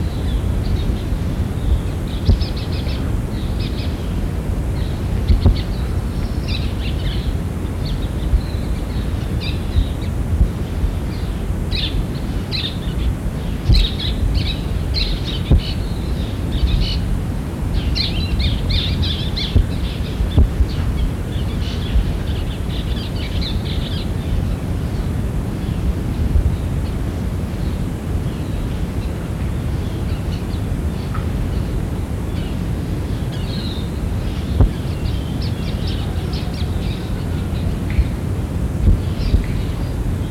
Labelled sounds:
Kosrae White-eye (Zosterops cinereus)
- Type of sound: call
- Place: Pacific Tree Lodge, Mangroves, Kosrae, Federated States of Micronesia, Micronesia
- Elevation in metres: 5
- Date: 2008-10-08 6:00